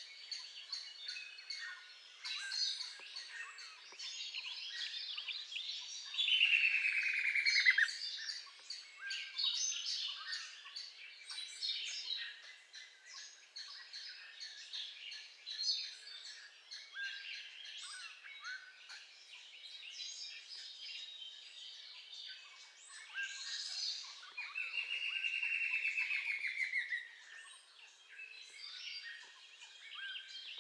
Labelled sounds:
Ivory-billed Woodcreeper (Xiphorhynchus flavigaster)
- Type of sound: song